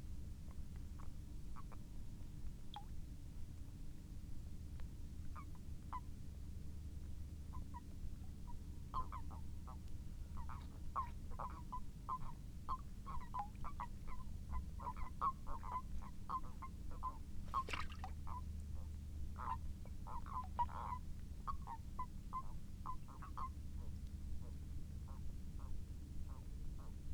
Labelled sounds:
Common Toad (Bufo bufo)
- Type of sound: advertisement call